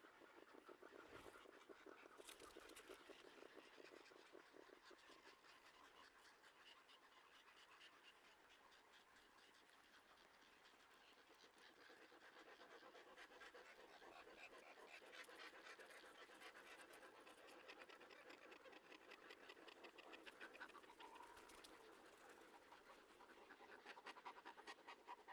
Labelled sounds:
Antarctic Petrel (Thalassoica antarctica)